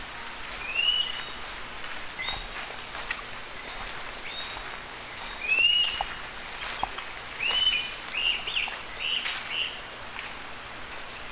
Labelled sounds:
Lesser Antillean Flycatcher (Myiarchus oberi)
- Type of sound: call, song
- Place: Quilesse Forest Reserve, east of Soufriere, St. Lucia, St Lucia
- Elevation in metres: 300
- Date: 1994-04-24